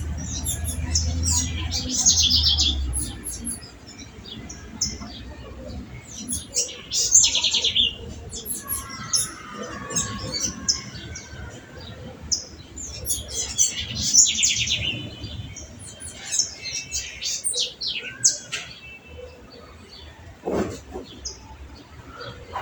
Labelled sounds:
House Wren (Troglodytes aedon)